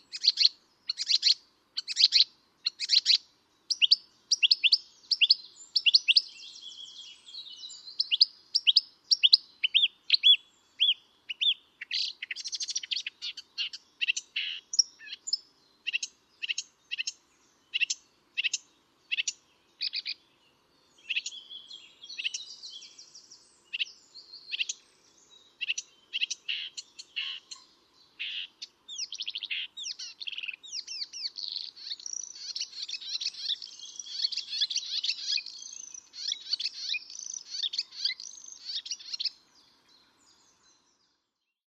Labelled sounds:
Marsh Warbler (Acrocephalus palustris)
- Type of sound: song